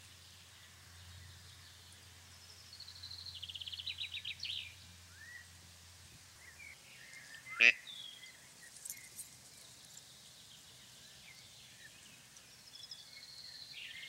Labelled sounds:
Gadwall (Mareca strepera)
- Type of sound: call